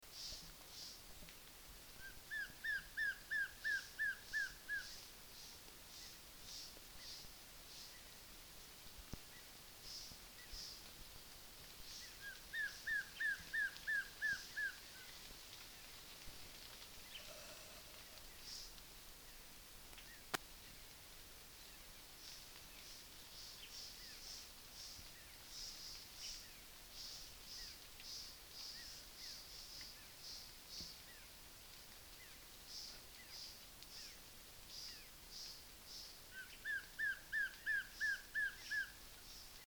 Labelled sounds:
White-bearded Antshrike (Biatas nigropectus)
- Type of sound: song
- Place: Ribeirão Quati, Parque Nacional da Serra do Itajaí, Indaial, Santa Catarina, Brazil
- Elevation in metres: 600
- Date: 2009-07-10